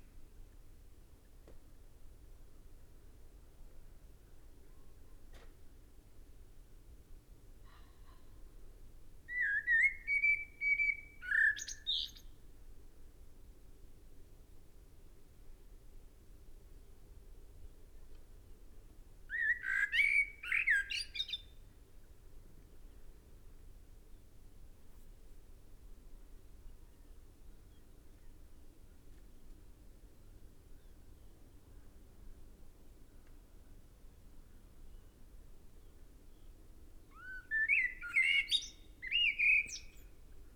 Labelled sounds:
Common Blackbird (Turdus merula)
- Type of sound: song